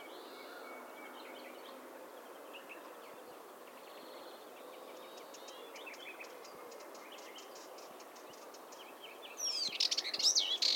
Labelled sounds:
Sardinian Warbler (Curruca melanocephala)